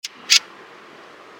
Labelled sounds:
Fieldfare (Turdus pilaris)
- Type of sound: alarm call
- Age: adult
- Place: Lierne, Trøndelag, Norway
- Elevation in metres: 340
- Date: 2020-06-09 16:00